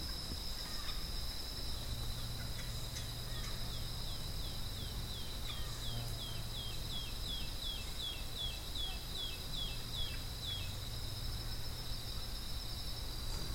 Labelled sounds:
Crescent-chested Puffbird (Malacoptila striata)
- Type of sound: song
- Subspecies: striata
- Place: FLONA da Ipanema, Ipero, Brazil
- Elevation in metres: 550
- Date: 2013-08-27 16:30